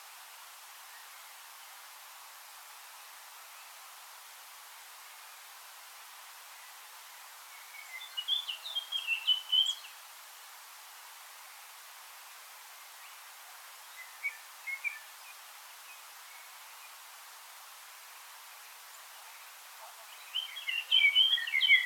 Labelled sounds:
Eurasian Blackcap (Sylvia atricapilla)
- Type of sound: song